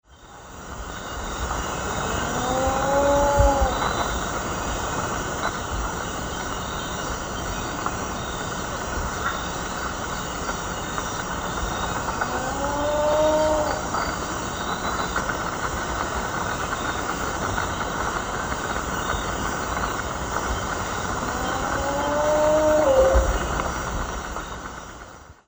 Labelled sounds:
Rufescent Tiger Heron (Tigrisoma lineatum)
- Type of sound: call
- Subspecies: lineatum
- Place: Sucumbíos: 'La Selva Jungle Lodge', n bank Río Napo, Ecuador
- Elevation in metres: 220